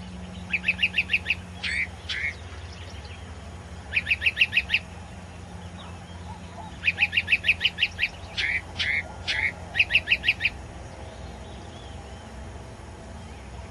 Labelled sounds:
Chalk-browed Mockingbird (Mimus saturninus)
- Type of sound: song